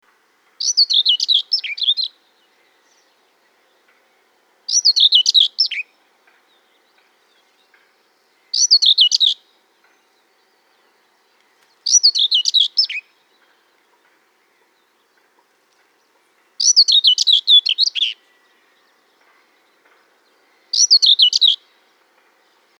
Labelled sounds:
Common Whitethroat (Curruca communis)
- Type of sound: song
- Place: Zwinbosjes, Knokke-Heist, West-Vlaanderen, Belgium
- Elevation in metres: 0
- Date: 2020-05-20